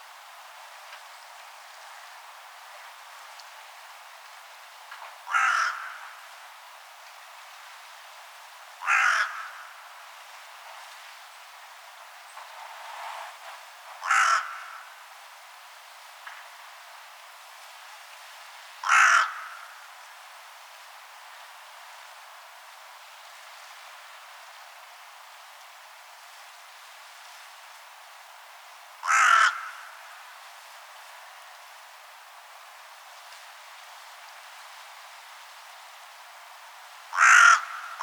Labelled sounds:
Hooded Crow (Corvus cornix)
- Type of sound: call